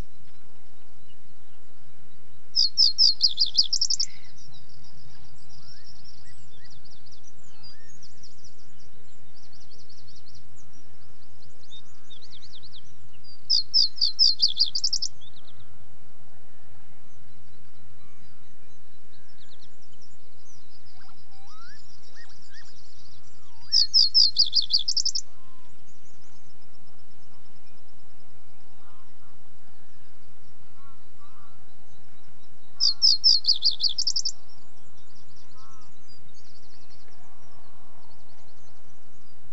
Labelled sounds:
Common Reed Bunting (Emberiza schoeniclus)
- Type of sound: song